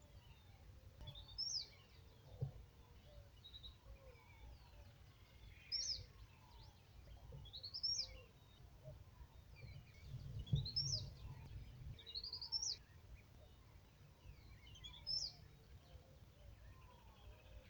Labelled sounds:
Southern Scrub Flycatcher (Sublegatus modestus)
- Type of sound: song